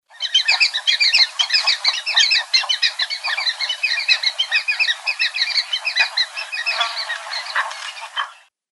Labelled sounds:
Western Cattle Egret (Bubulcus ibis)
- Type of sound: call
- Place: Argentina Saladillo, Buenos Aires, Argentina